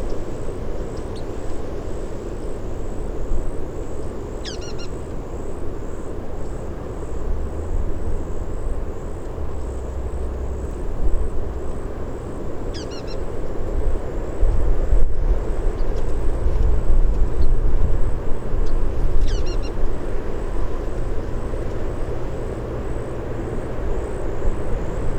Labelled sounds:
Brown-headed Nuthatch (Sitta pusilla)